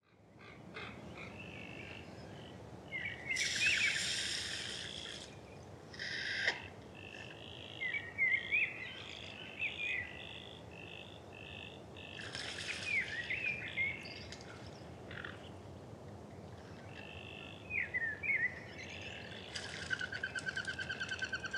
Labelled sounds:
Common Goldeneye (Bucephala clangula)
- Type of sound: song, wing beats, courtship calls
- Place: Kylören, Västerbottens län, Sweden
- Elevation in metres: 0
- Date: 2023-05-04 08:00